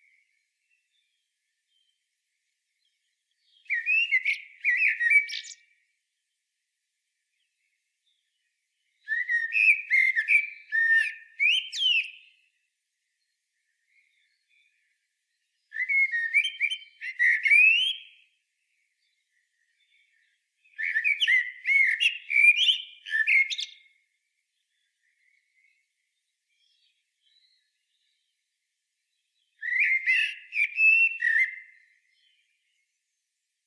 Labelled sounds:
Common Blackbird (Turdus merula)
- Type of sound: song